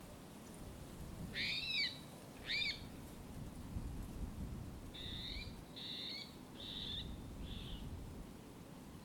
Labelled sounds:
Water Rail (Rallus aquaticus)
- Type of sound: call
- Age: adult
- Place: Arrondissement de Quimper (near Tréogat), Finistère, Bretagne, France
- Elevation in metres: 0
- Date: 2023-04-02 18:47